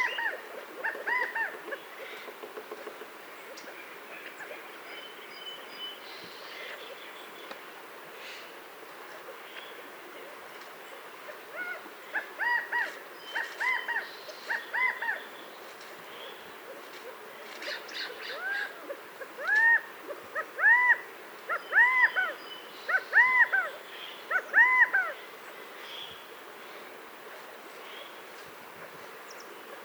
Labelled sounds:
California Quail (Callipepla californica)
- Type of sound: call